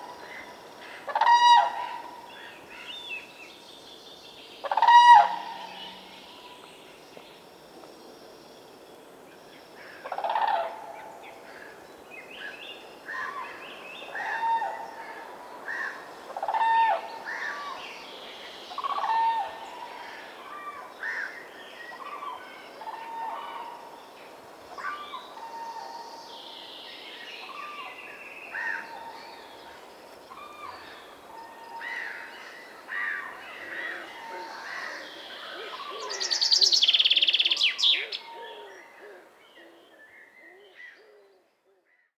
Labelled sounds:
Common Crane (Grus grus)
- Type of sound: flight call